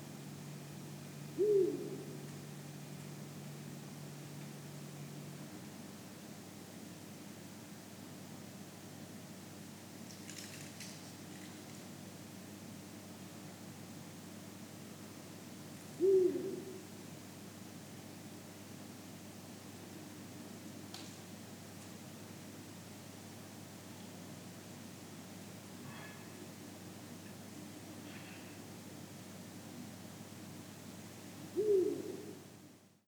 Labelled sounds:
Eurasian Eagle-Owl (Bubo bubo)
- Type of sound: song